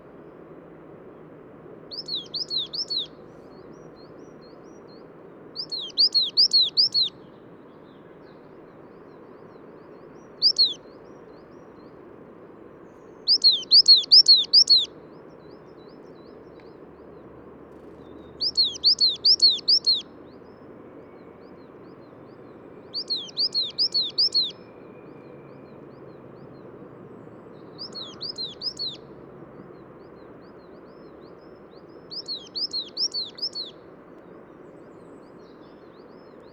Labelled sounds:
Coal Tit (Periparus ater)
- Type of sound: song